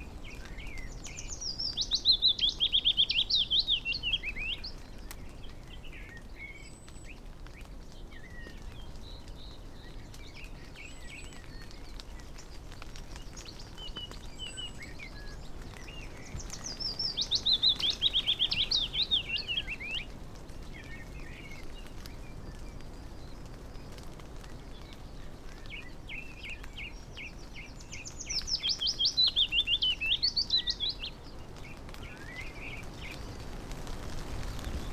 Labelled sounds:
Willow Warbler (Phylloscopus trochilus)
- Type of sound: song